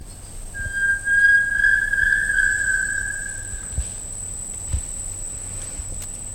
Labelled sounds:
Variegated Tinamou (Crypturellus variegatus)
- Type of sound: song
- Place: Km 85 area, Bolivar, Venezuela
- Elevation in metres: 100
- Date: 1994-10-22
- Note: ID certainty 100%. (Archiv. tape 13 side B track 19 seq. C)